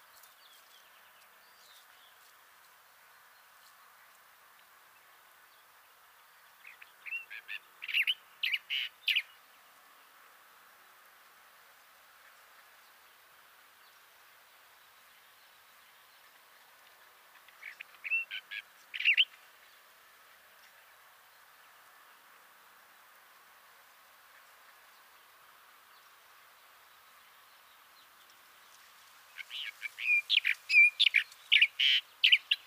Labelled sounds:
California Thrasher (Toxostoma redivivum)
- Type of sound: song